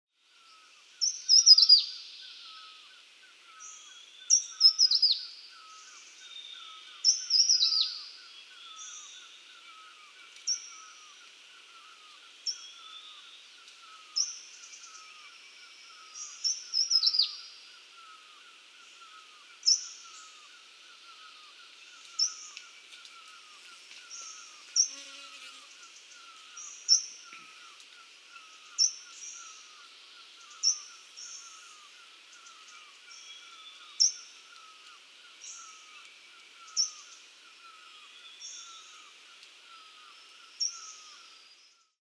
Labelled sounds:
Chestnut-headed Tesia (Cettia castaneocoronata)